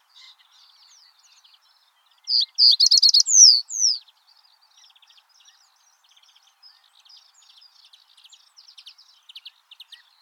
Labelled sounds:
Common Reed Bunting (Emberiza schoeniclus)
- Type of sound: song